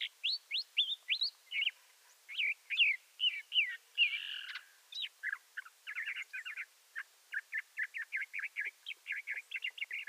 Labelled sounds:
Northern Mockingbird (Mimus polyglottos)
- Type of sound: song